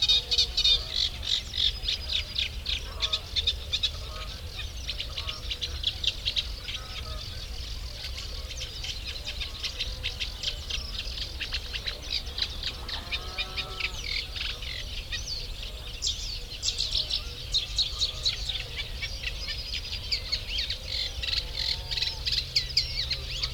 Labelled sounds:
Eurasian Reed Warbler (Acrocephalus scirpaceus)
- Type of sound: song
- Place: Mendip District, Somerset, England, United Kingdom
- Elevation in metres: 0
- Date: 2017-05-14 08:25